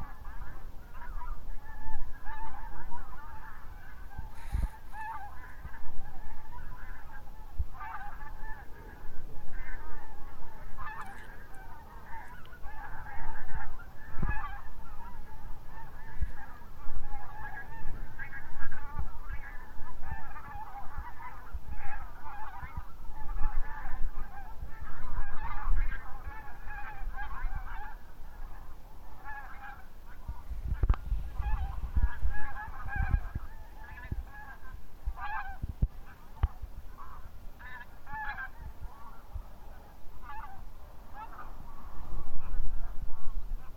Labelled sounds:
Tundra Bean Goose (Anser serrirostris)